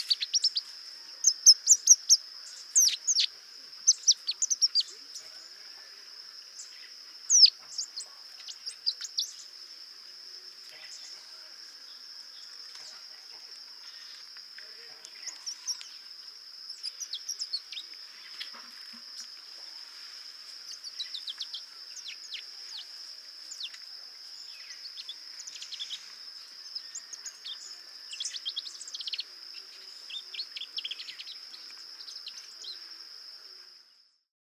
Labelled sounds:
Brown Woodland Warbler (Phylloscopus umbrovirens)
- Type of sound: subsong